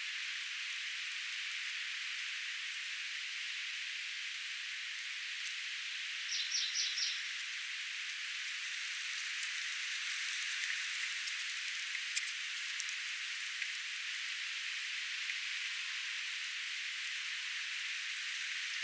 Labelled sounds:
Dusky Warbler (Phylloscopus fuscatus)
- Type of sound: song